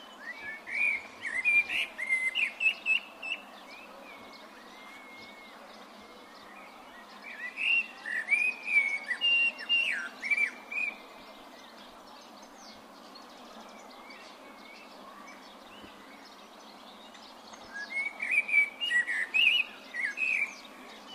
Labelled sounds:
Common Blackbird (Turdus merula)
- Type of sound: song